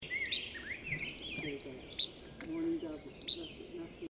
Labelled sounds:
Least Flycatcher (Empidonax minimus)
- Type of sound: call
- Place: Rondeau, ON, Canada
- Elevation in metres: 180
- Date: 2019-05-15 10:30